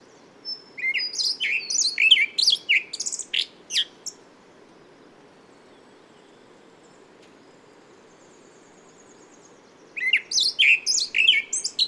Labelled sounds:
Himalayan Thrush (Zoothera salimalii)
- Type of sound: song
- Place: near Jang, Arunachal Pradesh, India
- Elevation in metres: 3790
- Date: 2009-06-09 13:00